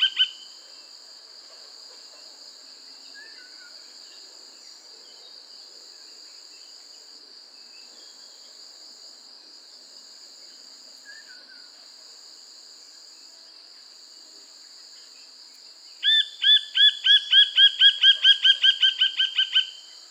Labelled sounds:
Bay Woodpecker (Blythipicus pyrrhotis)
- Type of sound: song